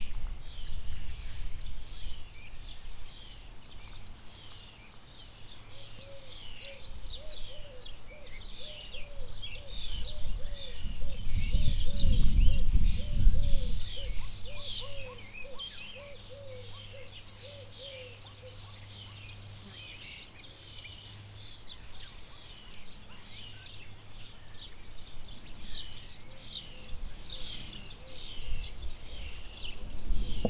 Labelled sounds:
Common Starling (Sturnus vulgaris)
- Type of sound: alarm call, call
- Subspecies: granti
- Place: Paul da Pedreira do Cabo Da Praia, Praia da Vitória, Azores, Portugal
- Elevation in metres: 0
- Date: 2023-07-16 17:23